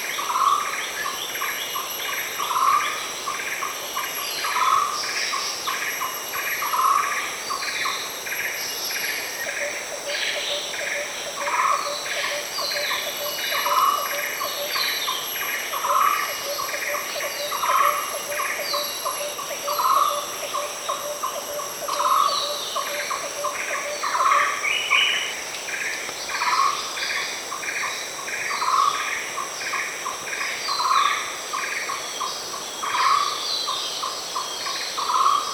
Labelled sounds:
Yellow-crowned Barbet (Psilopogon henricii)
- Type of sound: song